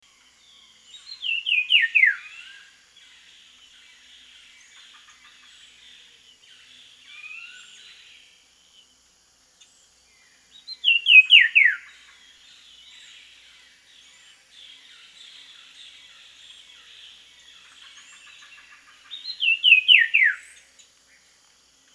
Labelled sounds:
Sumichrast's Wren (Hylorchilus sumichrasti)
- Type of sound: song
- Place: Santa María Jacatepec, Oaxaca, Mexico
- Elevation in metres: 50
- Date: 2015-03-16 08:00
- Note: natural vocalization; song from a bird perched just off the ground by a large boulder at the edge of humid forest over limestone karst